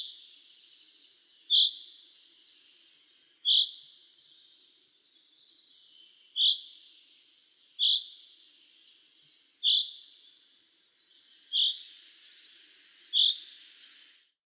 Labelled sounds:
Common Chaffinch (Fringilla coelebs)
- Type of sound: call